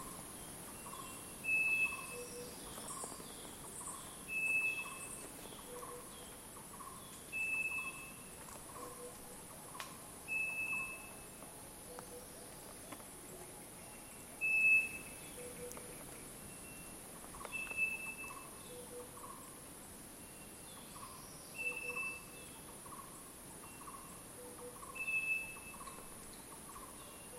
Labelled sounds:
Sumatran Wren-Babbler (Napothera albostriata)
- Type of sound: song
- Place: Mount Kerinci, West Sumatra, Sumatra, Indonesia
- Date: 2014-06-18